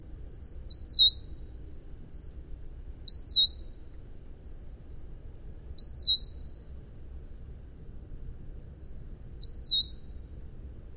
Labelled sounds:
Spot-tailed Nightjar (Hydropsalis maculicaudus)
- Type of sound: song
- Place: Minatitlan, refineria de SAnta Alejandrina, Veracruz, Mexico
- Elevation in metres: 40
- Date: 2016-05-01 20:00